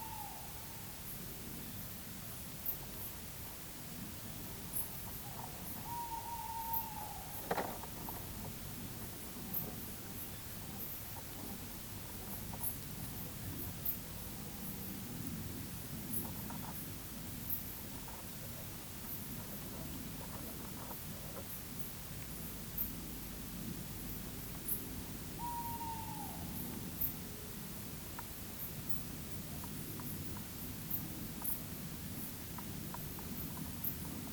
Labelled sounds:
Tawny Owl (Strix aluco)
- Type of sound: song